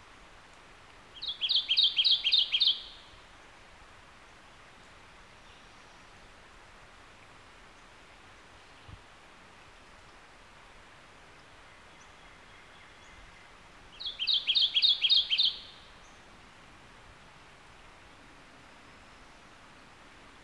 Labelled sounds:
Kentucky Warbler (Geothlypis formosa)
- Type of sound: song